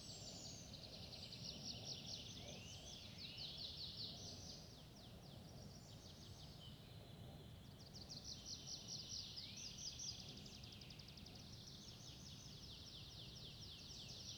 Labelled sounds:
Tree Pipit (Anthus trivialis)
- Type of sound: song